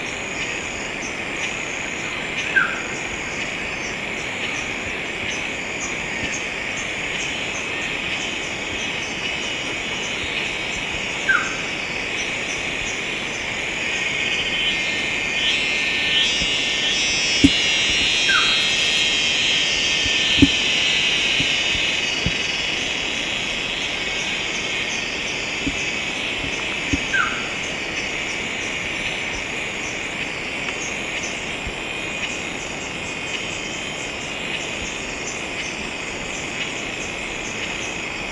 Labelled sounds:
Blue-rumped Pitta (Hydrornis soror)
- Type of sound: song
- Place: Cát Tiên National Park, Vietnam
- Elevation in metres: 130
- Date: 2000-04-19